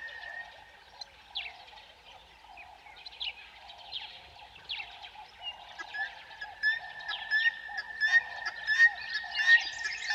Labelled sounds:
Helmeted Guineafowl (Numida meleagris)
- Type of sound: song